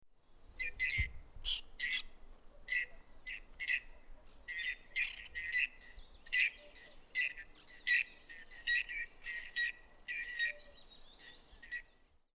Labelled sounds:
Whiskered Tern (Chlidonias hybrida)
- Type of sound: flight call
- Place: Dojlidy Ponds, Białystok, Podlaskie Voivodeship, Poland
- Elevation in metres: 140
- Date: 2016-05-02 11:00